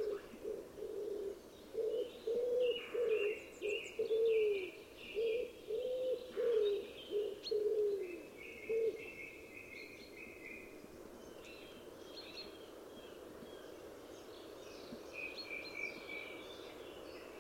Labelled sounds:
Common Wood Pigeon (Columba palumbus)
- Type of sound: song